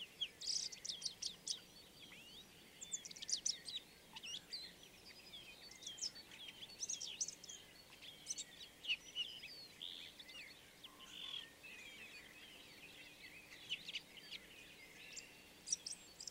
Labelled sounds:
Red-backed Shrike (Lanius collurio)